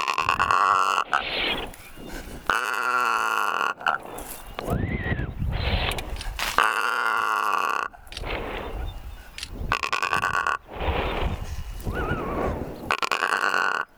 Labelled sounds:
Secretarybird (Sagittarius serpentarius)